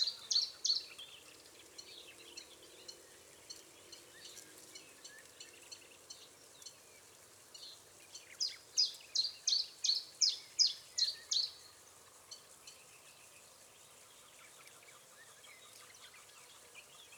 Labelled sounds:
Common Chiffchaff (Phylloscopus collybita)
- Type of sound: song